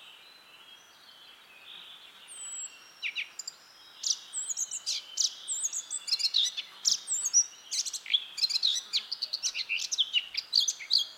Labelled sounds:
Eurasian Blackcap (Sylvia atricapilla)
- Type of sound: song